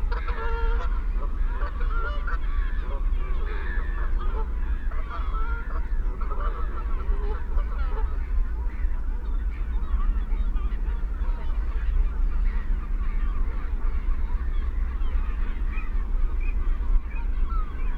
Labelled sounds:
Canada Goose (Branta canadensis)
- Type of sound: call